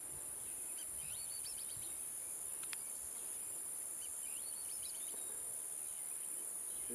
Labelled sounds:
Black-bellied Whistling Duck (Dendrocygna autumnalis)
- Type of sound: song
- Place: Rio Branco, Acre, Fazenda São Raimundo, Brazil
- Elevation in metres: 130
- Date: 2016-12-27 09:10